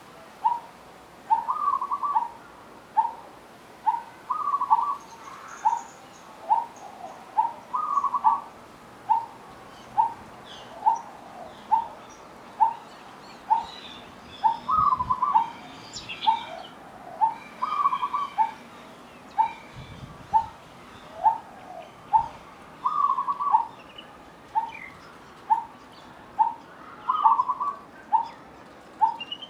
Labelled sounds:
Coppersmith Barbet (Psilopogon haemacephalus)
- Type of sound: song
- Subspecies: indicus
- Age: adult
- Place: Bang Si Mueang (near Tambon Bang Sri Muang), Amphoe Mueang Nonthaburi, Chang Wat Nonthaburi, Thailand
- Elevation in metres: 0
- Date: 2023-11-14 14:32